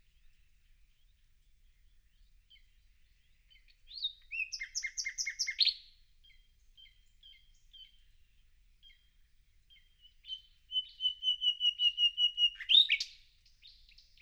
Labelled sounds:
Common Nightingale (Luscinia megarhynchos)
- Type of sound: song